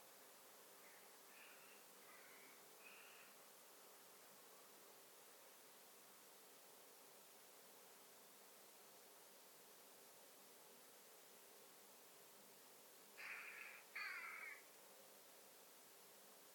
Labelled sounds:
Western Jackdaw (Coloeus monedula)
- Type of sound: nocturnal flight call
- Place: Nijmegen, Nijmegen, Gelderland, Netherlands
- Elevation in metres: 30
- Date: 2020-06-17 01:45